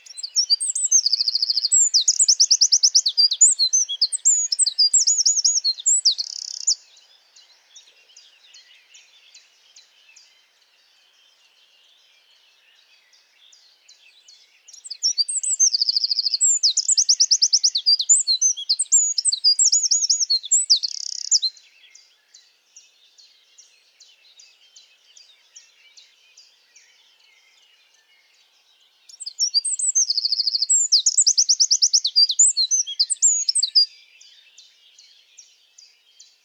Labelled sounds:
Eurasian Wren (Troglodytes troglodytes)
- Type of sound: song